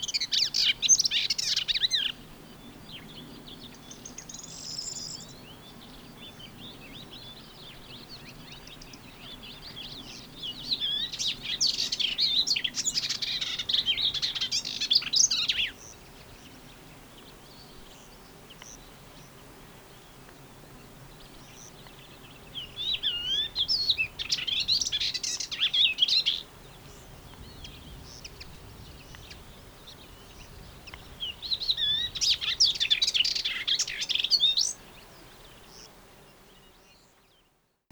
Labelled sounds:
Melodious Warbler (Hippolais polyglotta)
- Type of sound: song